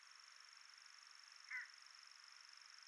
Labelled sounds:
Little Bittern (Ixobrychus minutus)
- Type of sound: nocturnal flight call
- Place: Lawki Swamp, Biebrza NP, Gm. Trzcianne, moniecki, podlaskie, Poland
- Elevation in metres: 100
- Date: 2020-06-20 23:20